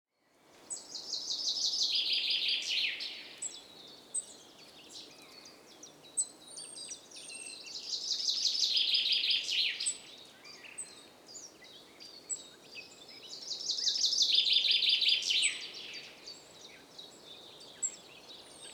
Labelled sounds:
Common Chaffinch (Fringilla coelebs)
- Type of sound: song
- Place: Krainya Martynka, Irshavs'kyi district, Zakarpattia Oblast, Ukraine
- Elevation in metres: 850
- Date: 2023-05-02 15:00